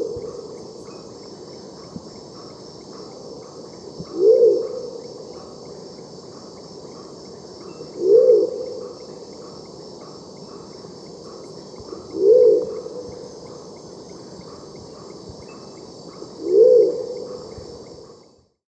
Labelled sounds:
Crested Owl (Lophostrix cristata)
- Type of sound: song